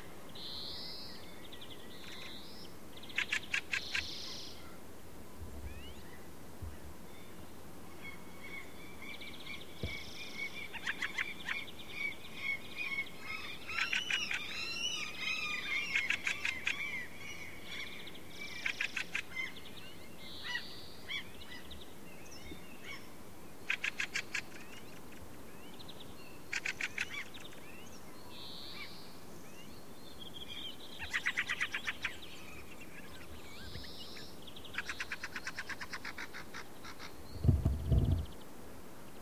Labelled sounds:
Fieldfare (Turdus pilaris)
- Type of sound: Song